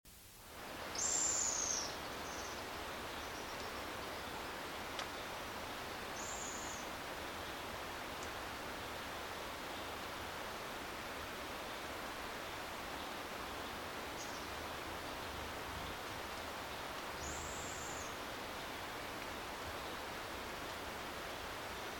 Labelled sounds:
Spotted Barbtail (Premnoplex brunnescens)
- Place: Vereda Carrizal, Sisavita, Colombia
- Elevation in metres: 2380
- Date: 2002-03-28